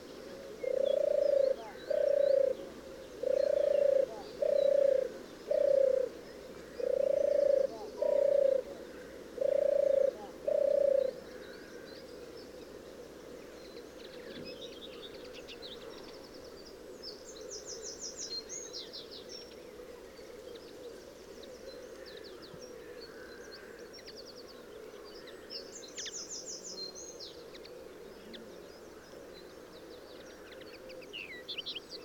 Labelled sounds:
European Turtle Dove (Streptopelia turtur)
- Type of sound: song